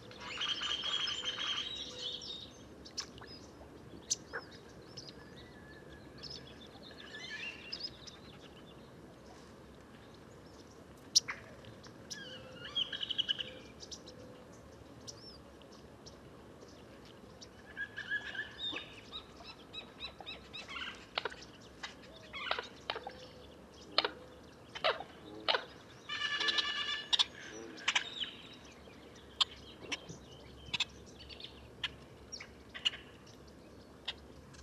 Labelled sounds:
American Coot (Fulica americana)
- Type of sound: call